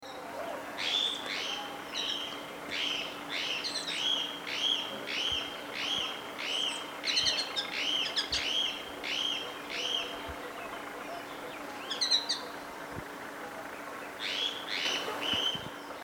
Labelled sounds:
Slaty-headed Parakeet (Psittacula himalayana)
- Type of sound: call
- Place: Sarahan, Shimla, Himachal Pradesh, India
- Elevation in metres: 2200
- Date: 2016-10-14 06:30